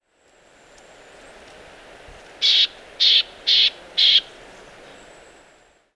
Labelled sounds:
Corsican Nuthatch (Sitta whiteheadi)
- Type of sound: alarm call
- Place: Haut Asco, Corse, France
- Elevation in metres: 1500
- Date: 2014-09-14 09:15